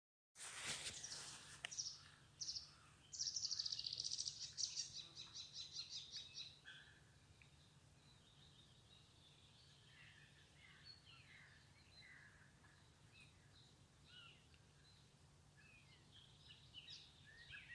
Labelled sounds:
Marsh Warbler (Acrocephalus palustris)
- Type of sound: song
- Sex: male
- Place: Stockholm, Stockholm Municipality, Stockholms län, Sweden
- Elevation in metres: 10
- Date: 2020-06-14 06:00